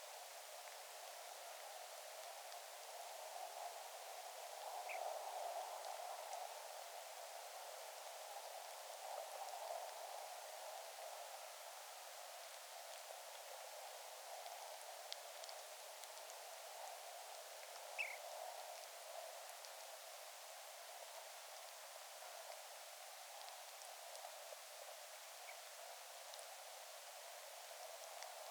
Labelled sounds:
Eurasian Dotterel (Charadrius morinellus)
- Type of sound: call